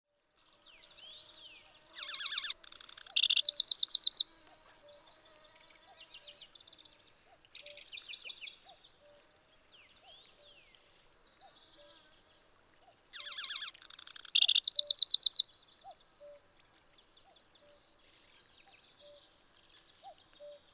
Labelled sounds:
Pallas's Grasshopper Warbler (Helopsaltes certhiola)
- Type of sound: song
- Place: Vicinity of Yakutsk -- taiga lake west of town, Sakha Republic, Russian Federation
- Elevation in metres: 260
- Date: 2017-06-24 06:45
- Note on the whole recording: Songs from a bird singing from a small reed bed at the edge of a boggy lake surrounded by taiga